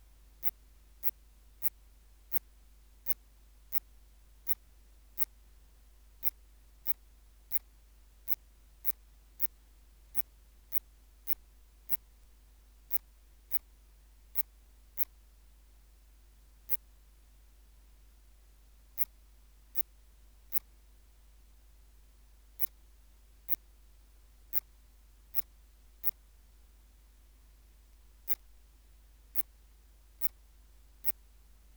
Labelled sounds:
Mediterranean Katydid (Phaneroptera nana)
- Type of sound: ? calling song